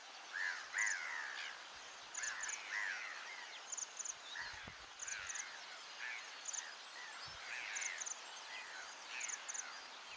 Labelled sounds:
Grey-headed Gull (Chroicocephalus cirrocephalus)
- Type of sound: call
- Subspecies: poiocephalus
- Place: Diakhanor, Palmarin, Fatick, Senegal
- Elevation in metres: 2
- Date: 2017-09-02 07:15